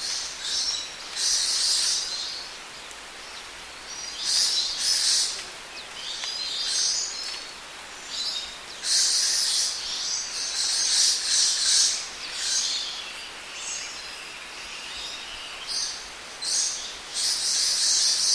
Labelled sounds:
Olive-headed Lorikeet (Trichoglossus euteles)
- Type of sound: call